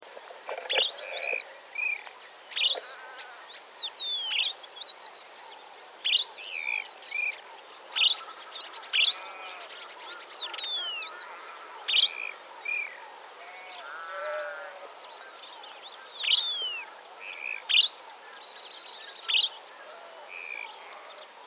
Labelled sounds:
Agulhas Long-billed Lark (Certhilauda brevirostris)
- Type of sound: song
- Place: Agulhas Plains, Western Cape, South Africa
- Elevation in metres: 110
- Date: 2018-12-11 05:14
- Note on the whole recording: Many background specie which I cannot identify